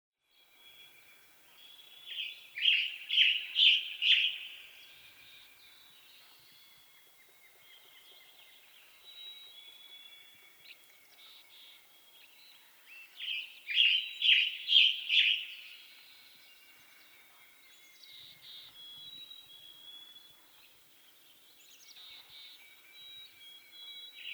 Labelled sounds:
Western Tanager (Piranga ludoviciana)
- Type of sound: song
- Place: Mono Lake, south end, California, United States
- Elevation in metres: 2000
- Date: 2013-05-15 07:05